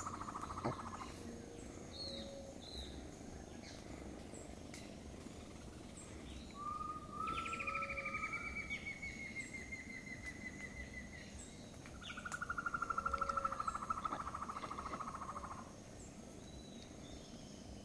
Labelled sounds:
Masked Antpitta (Hylopezus auricularis)
- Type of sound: song